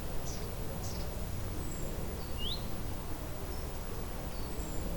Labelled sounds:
Great Tit (Parus major)
- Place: O Morrazo (near Marín), Pontevedra, Galicia, Spain
- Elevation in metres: 420
- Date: 2023-07-06 13:30
- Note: Hi, Phoenicurus phoenicurus? Waht is your opinion? Thank your very much